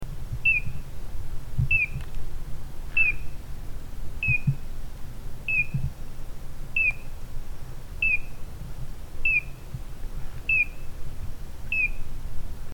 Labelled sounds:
Collared Crescentchest (Melanopareia torquata)
- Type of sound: call
- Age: adult
- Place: Campo Alegre de Goiás, Goiás, Brazil
- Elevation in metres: 900
- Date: 2022-05-25 17:36
- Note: Depois de ouvir este bicho algumas vezes, finalmente consegui visualiza-lo com o binóculo. Ainda assim só consegui registro sonoro